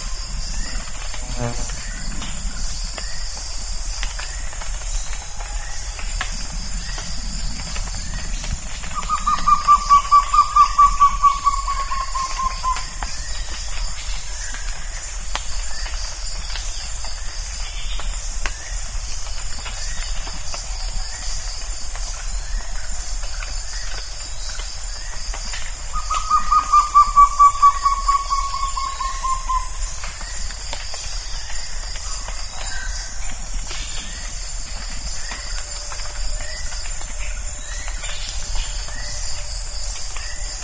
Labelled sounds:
Diard's Trogon (Harpactes diardii)
- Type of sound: song